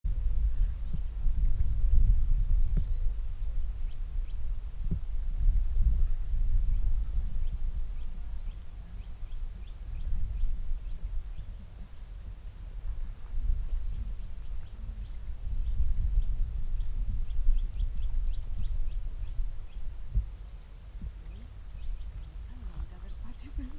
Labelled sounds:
Hawfinch (Coccothraustes coccothraustes)
- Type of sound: call
- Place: el ronquillo, sevilla, andalucía, Spain
- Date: 2015-02-16